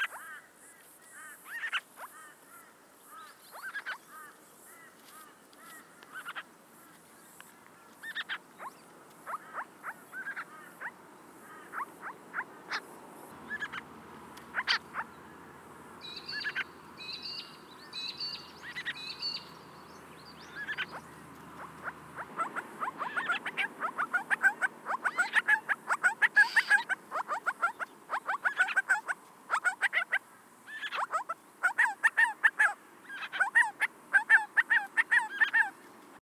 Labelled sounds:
Grey-crowned Babbler (Pomatostomus temporalis)
- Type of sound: call